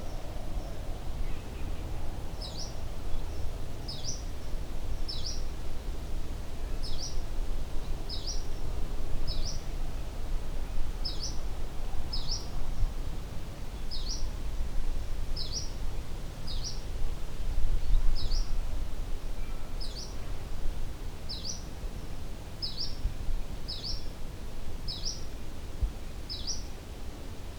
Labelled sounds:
Hume's Leaf Warbler (Phylloscopus humei)
- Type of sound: call